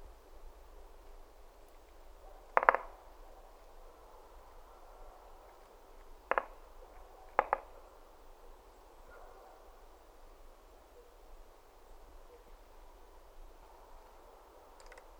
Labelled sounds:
Great Spotted Woodpecker (Dendrocopos major)